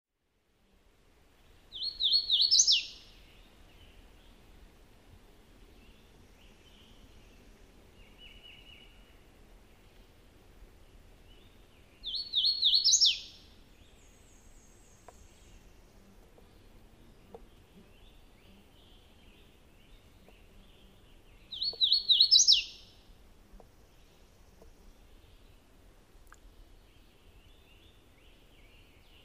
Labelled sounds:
Hooded Warbler (Setophaga citrina)
- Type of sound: song
- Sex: male
- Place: Bankhead National Forest, Flint Creek Rd., Lawrence County, Alabama, United States
- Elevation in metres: 260
- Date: 2017-04-16 07:30
- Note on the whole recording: No modification. Male singing from shrubs in mixed woodland